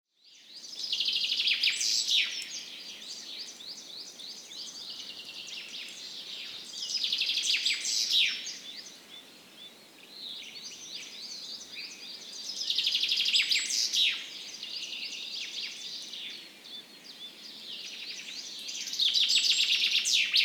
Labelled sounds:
Common Chaffinch (Fringilla coelebs)
- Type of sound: song
- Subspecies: transcaspia
- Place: Darkesh, Maneh Va Samalqan, North Khorasan Province, Iran
- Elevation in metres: 1600
- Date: 2022-04-30 05:20